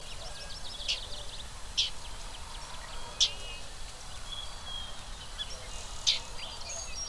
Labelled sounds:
Black-polled Yellowthroat (Geothlypis speciosa)
- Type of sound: call
- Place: Almoloya marshes, México, Mexico
- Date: 2003-04-19 10:00
- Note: ID certainty 100%. (Archiv. tape 169 side B track 34 seq. A)